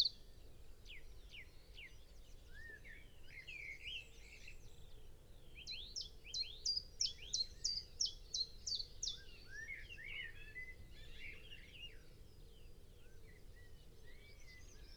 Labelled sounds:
Common Chiffchaff (Phylloscopus collybita)
- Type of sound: song